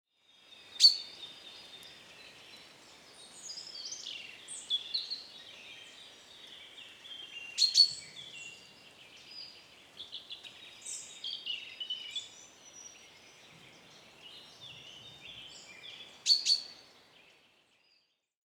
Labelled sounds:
Common Chaffinch (Fringilla coelebs)
- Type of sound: call
- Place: Kvasovo, Berehivs'kyi district, Zakarpattia Oblast, Ukraine
- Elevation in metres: 130
- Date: 2023-04-27 12:10